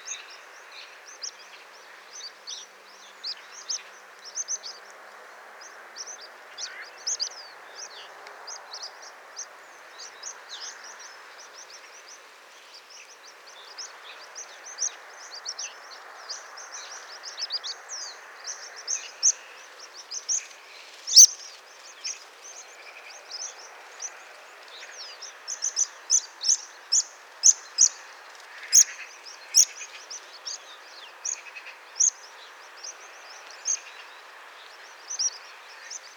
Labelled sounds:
Water Pipit (Anthus spinoletta)
- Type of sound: flight call